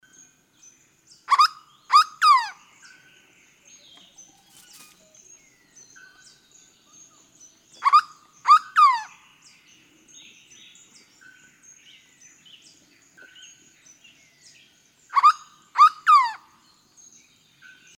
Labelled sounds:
Hooded Berryeater (Carpornis cucullata)
- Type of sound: song
- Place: Serra do Mar State Park. Santa Virgínia, Brazil
- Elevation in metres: 900
- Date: 2001-10-26 07:47
- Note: Rio Ipiranga trail. Montane forest. After playback. Intervals much shorter than during natural song